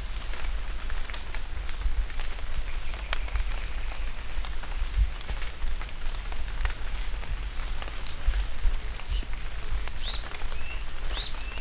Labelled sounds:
Orange-eyed Flatbill (Tolmomyias traylori)